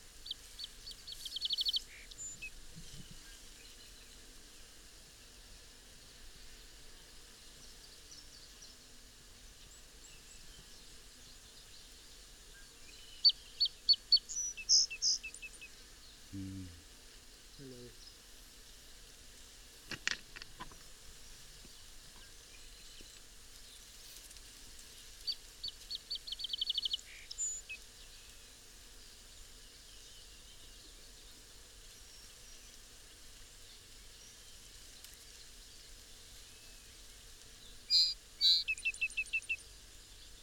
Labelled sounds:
Song Sparrow (Melospiza melodia)
- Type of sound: song
- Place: Topolobampo, Ahome, Sinaloa, Mexico
- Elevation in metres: 0
- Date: 2019-07-07 09:30